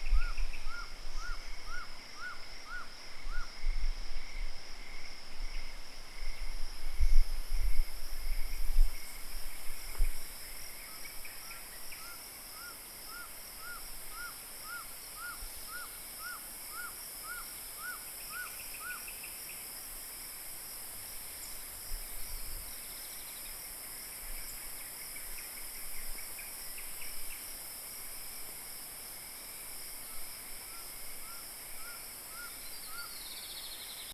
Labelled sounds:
Bar-tailed Trogon (Apaloderma vittatum)
- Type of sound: song